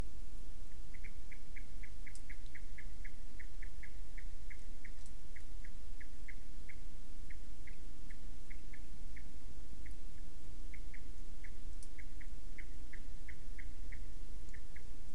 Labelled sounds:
European Nightjar (Caprimulgus europaeus)
- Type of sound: call
- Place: Bishops Wood, near Chipnall, Shropshire/Staffordshire, England, United Kingdom
- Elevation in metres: 140
- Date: 2020-06-09 23:00